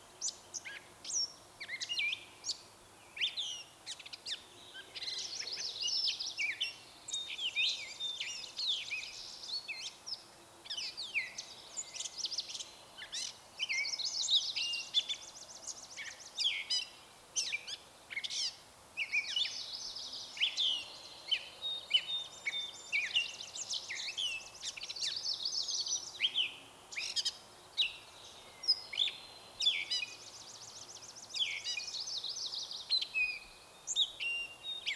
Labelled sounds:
Grey Catbird (Dumetella carolinensis)
- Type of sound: song
- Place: Norfolk (near Ungers Corner), Haldimand County, Ontario, Canada
- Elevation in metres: 220
- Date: 2023-05-22 08:00